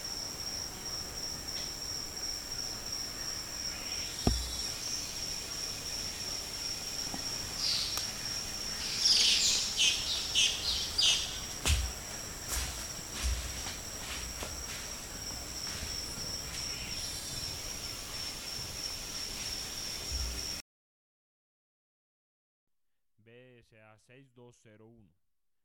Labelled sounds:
Sulphury Flycatcher (Tyrannopsis sulphurea)